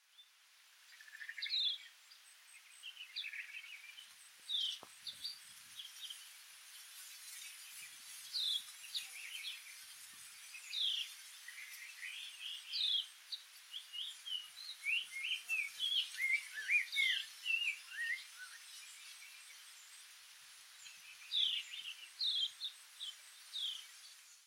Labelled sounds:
Northern Yellow White-eye (Zosterops senegalensis)
- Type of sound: call
- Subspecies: senegalensis
- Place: Plateau NE of Coyah, Guinea
- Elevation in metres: 260
- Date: 2016-09-03 14:00